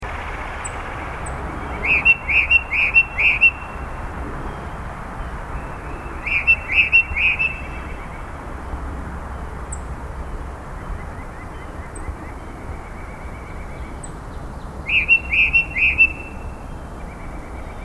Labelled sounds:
Tufted Titmouse (Baeolophus bicolor)
- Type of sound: song
- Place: Pittsgrove Township, Salem County, New Jersey, United States
- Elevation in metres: 20
- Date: 2007-04-26 08:30